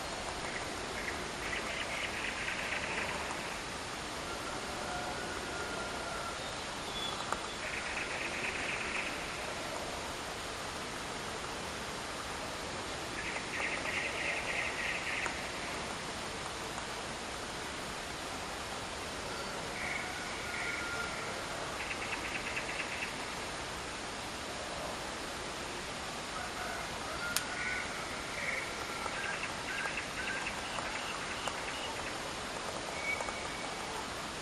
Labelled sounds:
Thrush Nightingale (Luscinia luscinia)
- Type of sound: song